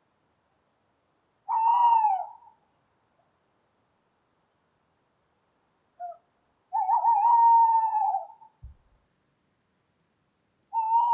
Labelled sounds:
Tawny Owl (Strix aluco)